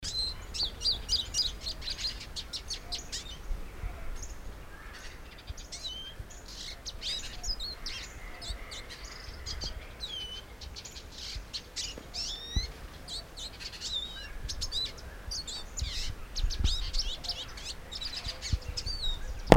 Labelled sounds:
Lesser Goldfinch (Spinus psaltria)
- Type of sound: subsong
- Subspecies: witti
- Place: Puerto Balleto, San Blas, Nayarit, Mexico
- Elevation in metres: 260
- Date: 2023-05-27 07:00